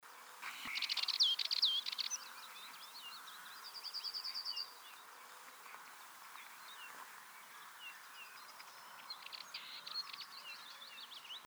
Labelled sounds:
Dartford Warbler (Curruca undata)
- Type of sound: call, song, some calls, song snippet
- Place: Norfolk, England, United Kingdom
- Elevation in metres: 0
- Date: 2022-06-18 16:09